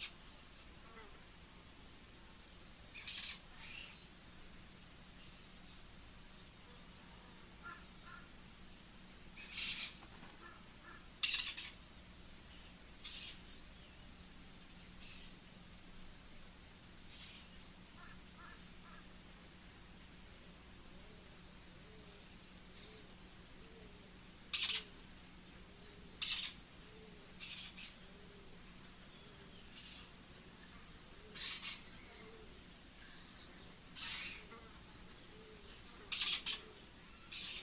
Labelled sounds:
Lesser Kestrel (Falco naumanni)